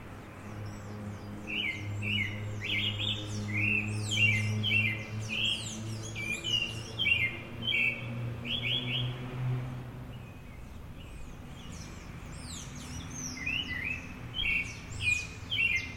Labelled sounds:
Black-billed Thrush (Turdus ignobilis)
- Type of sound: dawn song